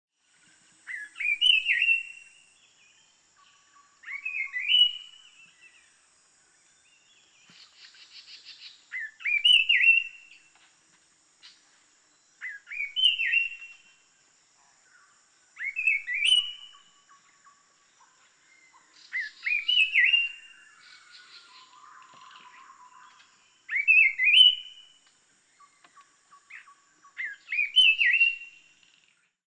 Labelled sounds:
White-chested Babbler (Pellorneum rostratum)
- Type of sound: song
- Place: Lower Kinabatangan River, Sabah, Borneo, Malaysia
- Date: 2017-02-13 09:00